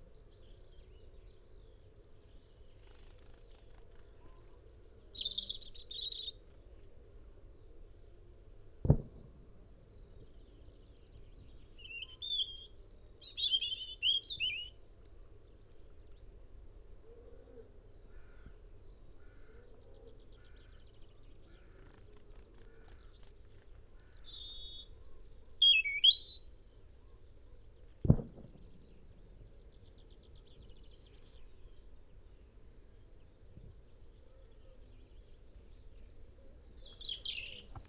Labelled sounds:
European Robin (Erithacus rubecula)
- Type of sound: song